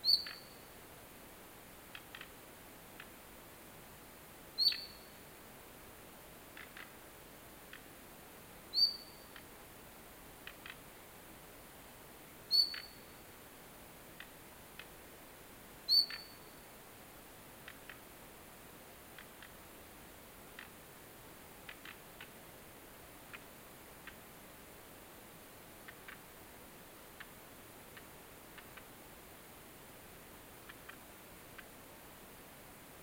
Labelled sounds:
Thrush Nightingale (Luscinia luscinia)
- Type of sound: alarm call